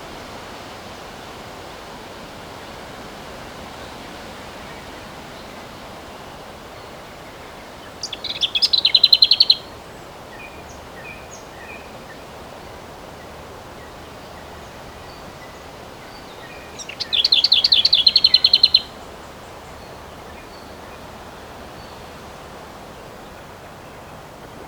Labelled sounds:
Lesser Whitethroat (Curruca curruca)
- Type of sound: song